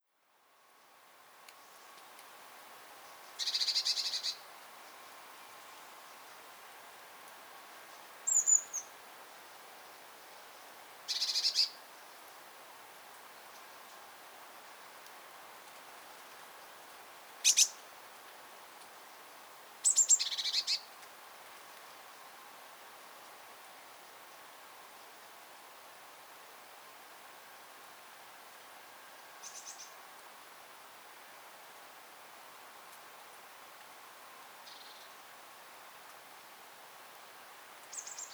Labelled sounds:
Eurasian Blue Tit (Cyanistes caeruleus)
- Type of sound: call
- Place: Linnuse, Saare maakond, Estonia
- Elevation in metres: 0
- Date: 2019-11-10 09:00
- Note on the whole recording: Several different type of phrases by one (maybe two) bird(s)